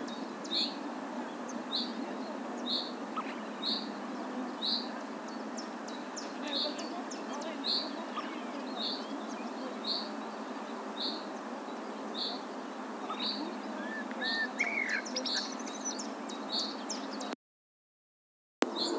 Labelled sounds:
Tufted Duck (Aythya fuligula)